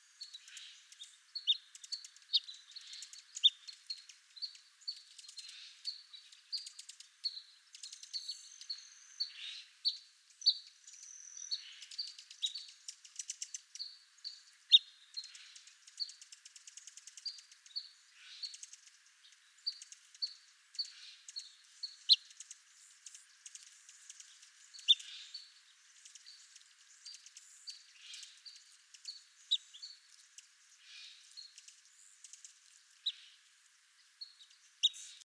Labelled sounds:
Hammond's Flycatcher (Empidonax hammondii)
- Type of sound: call